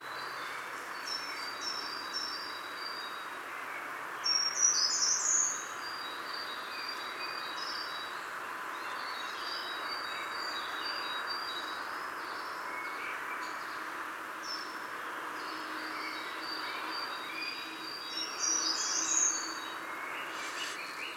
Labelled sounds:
Short-toed Treecreeper (Certhia brachydactyla)
- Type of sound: song
- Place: Vercors mountains, France
- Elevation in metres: 850
- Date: 2001-04-05 17:00